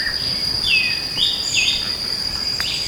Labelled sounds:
Greenish Schiffornis (Schiffornis virescens)
- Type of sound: song
- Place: PP Urugua-i, Misiones, Argentina
- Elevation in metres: 320
- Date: 2018-12-01 08:00